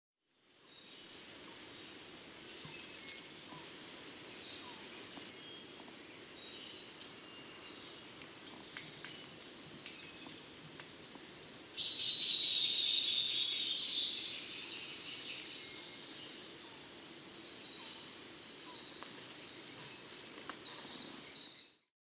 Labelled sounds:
Peg-billed Finch (Acanthidops bairdi)
- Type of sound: call
- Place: Sendero los Quetzales (Cerro Punta side), Panama
- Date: 2015-03-02 9:00